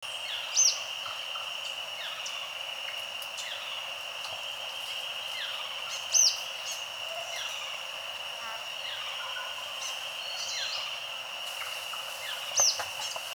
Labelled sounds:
Grey Elaenia (Myiopagis caniceps)
- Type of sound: call
- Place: Açailândia, Açailândia, Maranhão, Brazil
- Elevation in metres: 240
- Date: 2019-02-15 05:30
- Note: FCF 2630